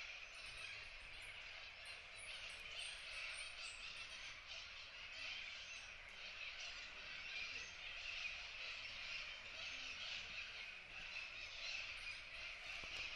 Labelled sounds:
Mitred Parakeet (Psittacara mitratus)
- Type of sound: call